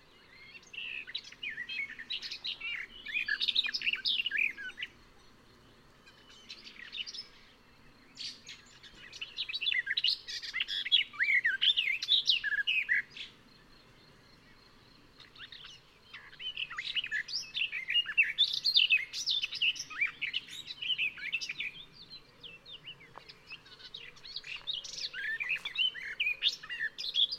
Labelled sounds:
Garden Warbler (Sylvia borin)
- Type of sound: song